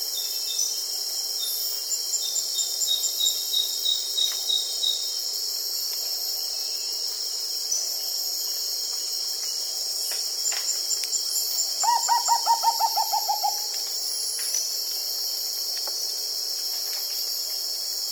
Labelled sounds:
Rufous Potoo (Nyctibius bracteatus)
- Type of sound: song